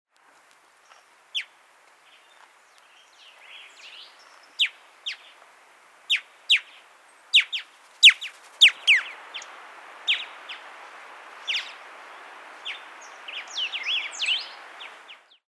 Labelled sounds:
Bolivian Blackbird (Oreopsar bolivianus)
- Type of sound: call
- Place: Quillacollo, Cochabamba Department, Bolivia
- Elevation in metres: 3000
- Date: 2016-09-11 07:00
- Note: Calls in response to playback from a trio as they flew overhead from a perch on a wire about 4m up in arid disturbed brush and agriculture on rocky slope above river